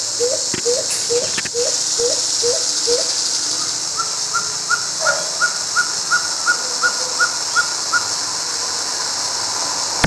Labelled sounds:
Blue-capped Motmot (Momotus coeruliceps)
- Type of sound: song
- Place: Gómez Farías, Gómez Farías, Tamaulipas, Mexico
- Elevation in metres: 360
- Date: 2016-06-21 18:30
- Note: Recording unmodified, bird ca. 10 m up in large cedro, at least 2 other individuals (possibly 3) present